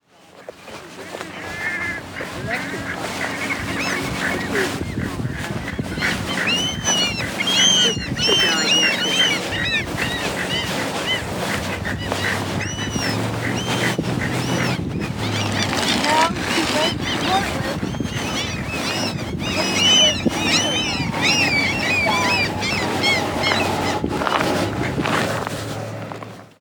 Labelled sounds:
Short-billed Gull (Larus brachyrhynchus)
- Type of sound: call, flight call
- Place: Westchester Lagoon, Anchorage, Anchorage, Alaska, United States
- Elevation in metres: 0
- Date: 2023-05-31 13:00